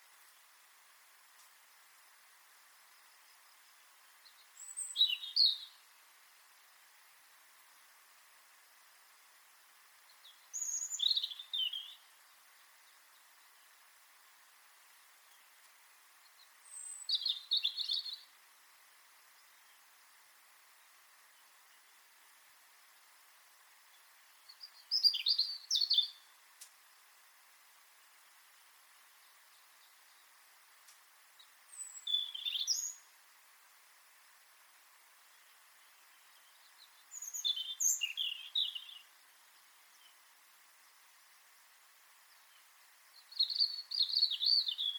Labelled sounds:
European Robin (Erithacus rubecula)
- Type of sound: song